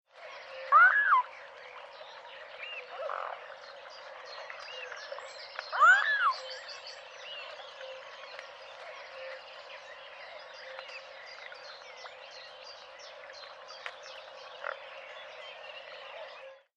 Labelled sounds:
Mute Swan (Cygnus olor)
- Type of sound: call
- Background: Winterkoning)
- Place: De Biesbosch, Noord-Brabant, Netherlands
- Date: 2008-05-10 06:40